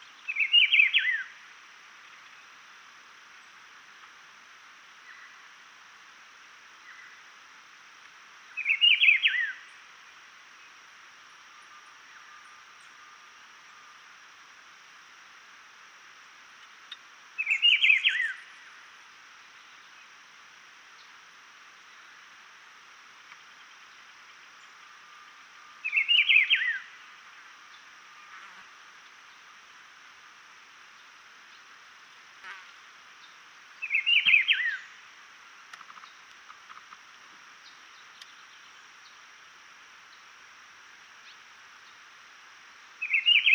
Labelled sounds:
Rufous-browed Peppershrike (Cyclarhis gujanensis)
- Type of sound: call